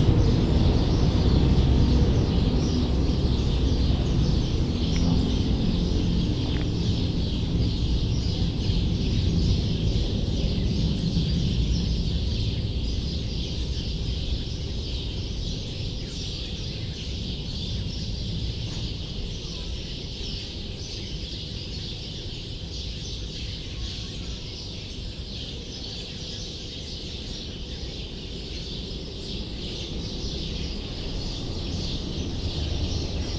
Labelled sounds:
House Sparrow (Passer domesticus)
- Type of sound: song